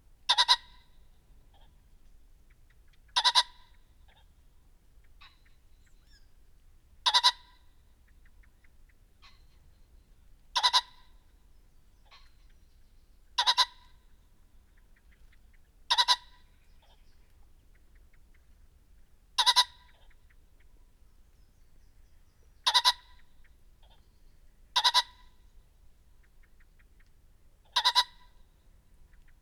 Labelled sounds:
Common Pheasant (Phasianus colchicus)
- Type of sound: call